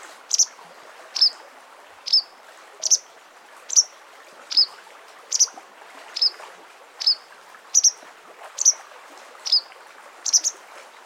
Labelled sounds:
White Wagtail (Motacilla alba)
- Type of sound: alarm call